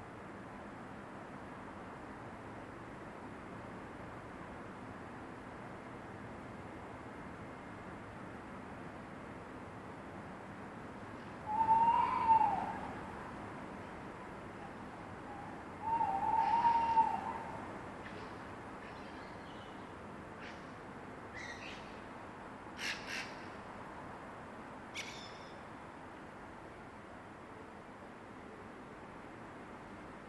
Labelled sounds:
Tawny Owl (Strix aluco)